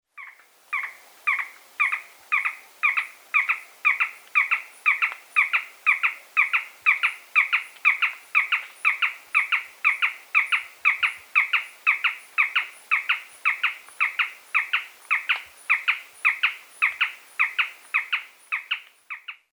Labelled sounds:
Long-tailed Tapaculo (Scytalopus micropterus)
- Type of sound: song
- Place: Napo: 'Cabañas San Isidro', 1-2 km SW Cosanga, Ecuador
- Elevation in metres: 2050